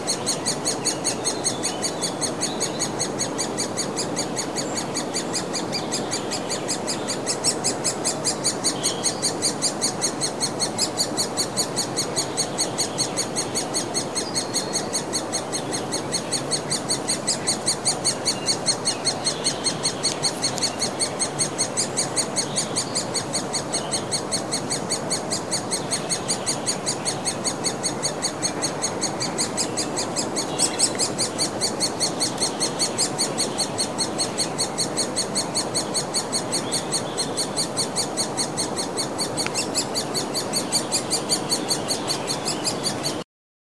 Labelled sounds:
Great Spotted Woodpecker (Dendrocopos major)
- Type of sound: begging call